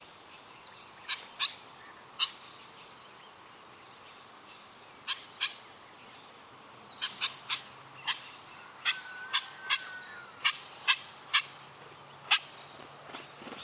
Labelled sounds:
Familiar Chat (Oenanthe familiaris)
- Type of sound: call
- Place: Barkly East (near Rhodes), Drakensberg District, Eastern Cape, South Africa
- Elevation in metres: 1800
- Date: 2016-03-21 06:00
- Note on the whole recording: Bird seen flying past during the dawn chorus early in the morning before sunrise and others calling nearby